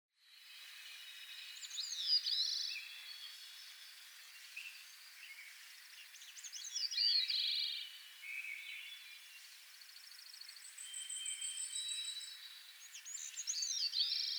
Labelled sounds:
Bicknell's Thrush (Catharus bicknelli)
- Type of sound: call, song
- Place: Mt Mansfield, Vermont, United States
- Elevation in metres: 1000
- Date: 2012-05-31 05:20